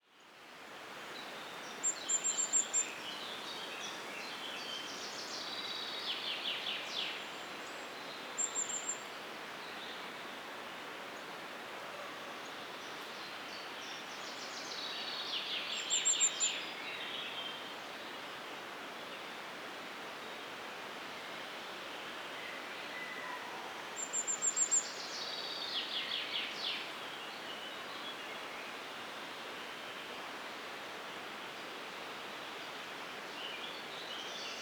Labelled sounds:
Common Firecrest (Regulus ignicapilla)
- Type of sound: call
- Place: Gmina Marciszów (near Wieściszowice), kamiennogórski, Dolnośląskie, Poland
- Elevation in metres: 550
- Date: 2021-06-04 09:40